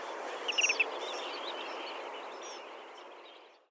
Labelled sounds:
Ruddy Turnstone (Arenaria interpres)
- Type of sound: flight call
- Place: La Teste-de-Buch, Gironde, Aquitaine, France
- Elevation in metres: 0
- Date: 2021-10-15 12:30